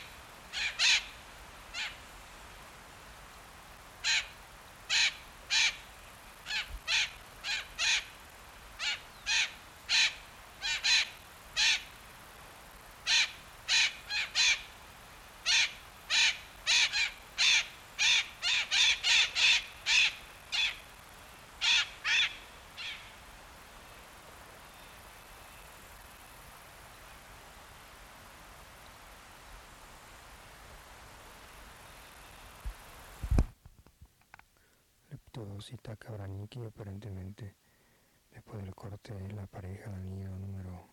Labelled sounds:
Golden-plumed Parakeet (Leptosittaca branickii)
- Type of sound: call